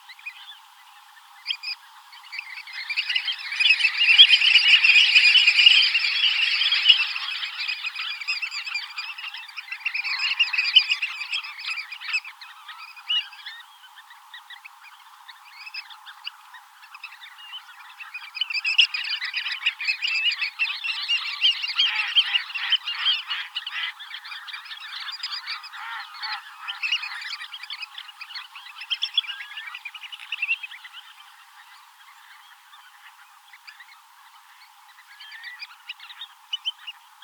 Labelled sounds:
Eurasian Oystercatcher (Haematopus ostralegus)
- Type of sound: call